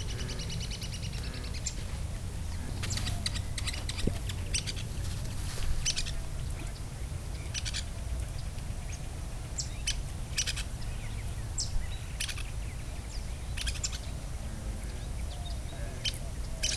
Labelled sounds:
Ladder-backed Woodpecker (Dryobates scalaris)